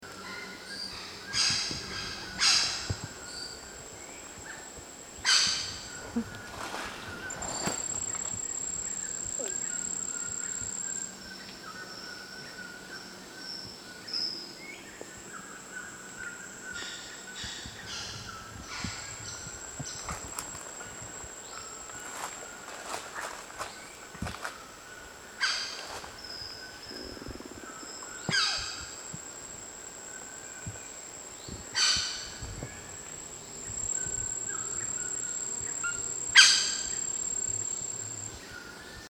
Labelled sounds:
Black-necked Red Cotinga (Phoenicircus nigricollis)
- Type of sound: song
- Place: Tabajos tracks, Sao Gabriel da Cachoeira, Amazonas, Brazil
- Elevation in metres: 90
- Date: 2019-11-03 07:00